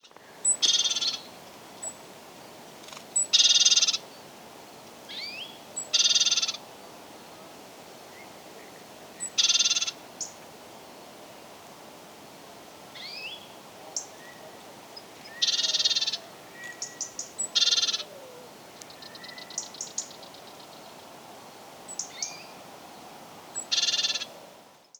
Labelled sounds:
Great Tit (Parus major)
- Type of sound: alarm call
- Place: Yumurtalık Lagünleri Milli Parkı (Halep çamı ormanı), Adana, Turkey
- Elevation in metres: 0
- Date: 2020-12-13 13:20
- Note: This call sounds different from the birds I hear in France. A mimicry of Sombre Tit maybe? (that species was not detected in Yumurtalik Aleppo pine forest during my visit). The other calls (not recorded) were "regular" Great Tit calls. High-pass filtered (1000Hz, 6dB)